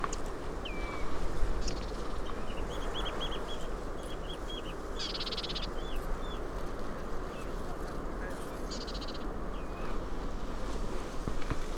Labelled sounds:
Lesser Whitethroat (Curruca curruca)
- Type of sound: call
- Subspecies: halimodendri
- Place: Kilnsea, East Riding of Yorkshire, England, United Kingdom
- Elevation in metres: 0
- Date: 2018-10-29 16:00